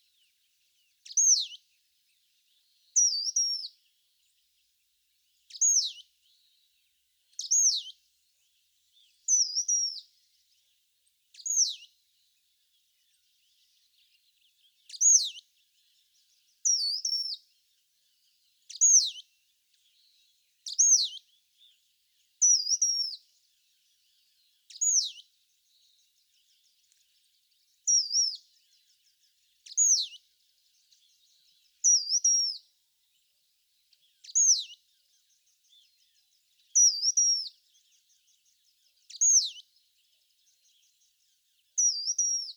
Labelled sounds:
Greenish Elaenia (Myiopagis viridicata)
- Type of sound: dawn song